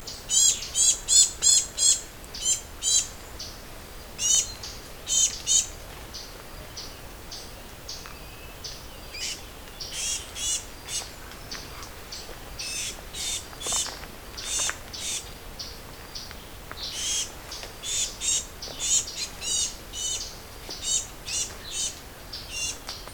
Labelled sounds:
Green-tailed Warbler (Microligea palustris)
- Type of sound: call
- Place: Rabo de Gato, Independencia, Dominican Republic
- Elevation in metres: 400
- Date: 2013-11-03 09:14
- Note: Recorded in a riparian area with broadleaf forest. Cropped at both ends and amplified by a factor of two. Equipment: Olympus LS-10 and a Sennheiser MKE-400 shotgun microphone